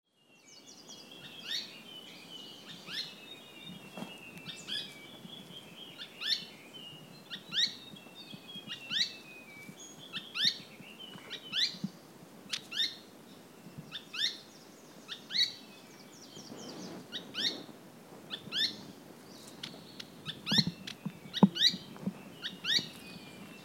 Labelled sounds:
Azara's Spinetail (Synallaxis azarae)
- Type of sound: song
- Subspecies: media
- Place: Maldonado, Carchi, Ecuador
- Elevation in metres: 1900
- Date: 2014-08-21 09:00